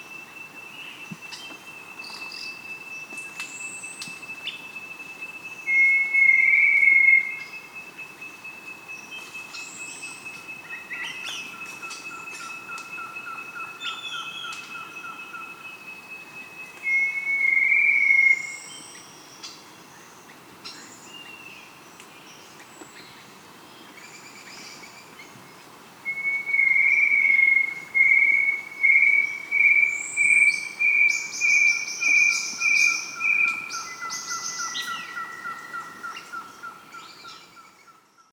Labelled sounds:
Little Tinamou (Crypturellus soui)
- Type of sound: song